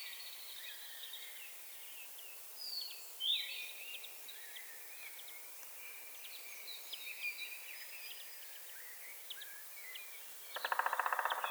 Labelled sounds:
Black Woodpecker (Dryocopus martius)
- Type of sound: drumming